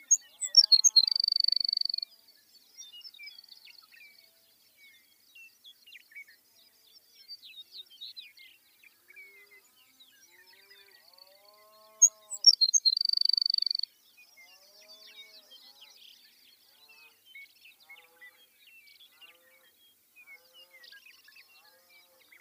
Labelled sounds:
Baird's Sparrow (Centronyx bairdii)
- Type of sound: song